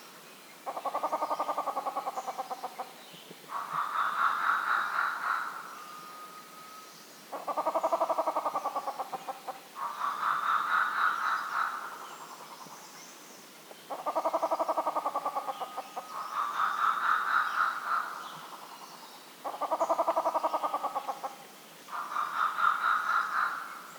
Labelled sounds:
Grey Peacock-Pheasant (Polyplectron bicalcaratum)